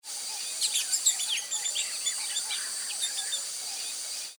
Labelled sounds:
Western Violet-backed Sunbird (Anthreptes longuemarei)
- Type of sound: call
- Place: Bugungu Airstrip, Murchinson Falls National Park, Uganda
- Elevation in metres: 750
- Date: 2015-03-12 08:30
- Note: Couple mating. Habitat: wooded grassland, dry woodland